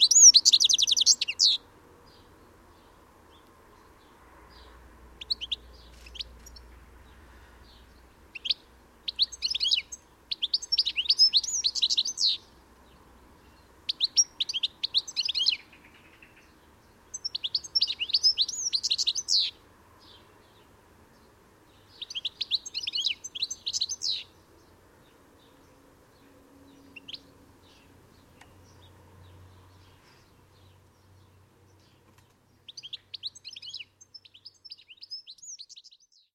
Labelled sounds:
European Goldfinch (Carduelis carduelis)
- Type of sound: song